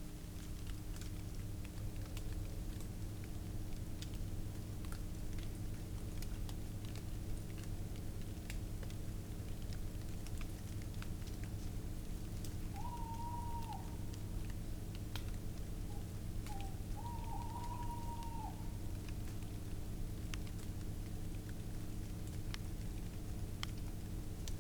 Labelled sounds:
Tawny Owl (Strix aluco)
- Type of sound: call